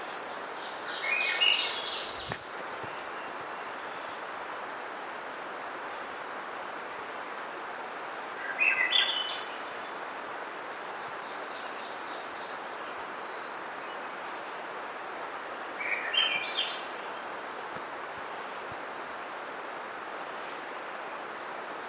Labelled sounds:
Swainson's Thrush (Catharus ustulatus)
- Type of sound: song
- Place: Brandon Gap, Addison County, Vermont, United States
- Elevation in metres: 700
- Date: 2015-07-04 07:00
- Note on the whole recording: in spruce hemlock grove on Long Trail south from Brandon Gap